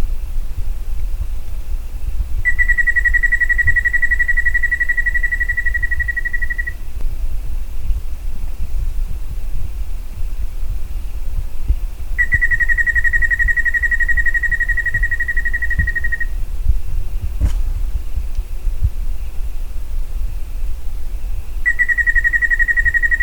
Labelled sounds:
Chestnut Antpitta (Grallaria blakei)
- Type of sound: song